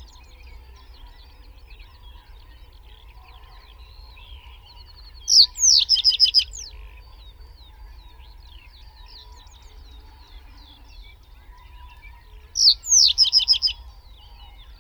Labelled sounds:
Common Reed Bunting (Emberiza schoeniclus)
- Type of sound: song